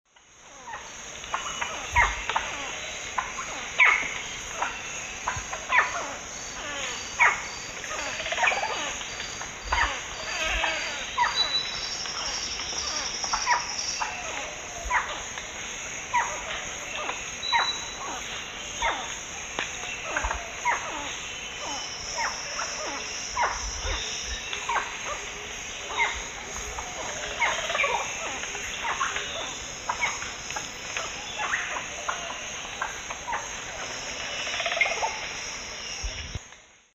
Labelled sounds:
Olive Oropendola (Psarocolius bifasciatus)
- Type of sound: call, subsong
- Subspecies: yuracares
- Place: Sucumbíos: 'La Selva Jungle Lodge', n bank Río Napo, Ecuador
- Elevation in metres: 220